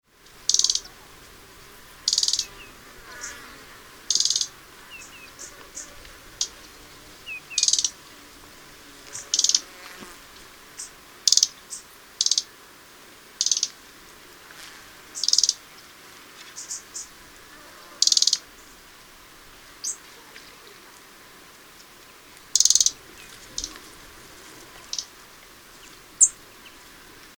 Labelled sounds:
Red-breasted Flycatcher (Ficedula parva)
- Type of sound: call
- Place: Fredlarna, Sweden
- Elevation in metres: 0
- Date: 2022-09-11 11:05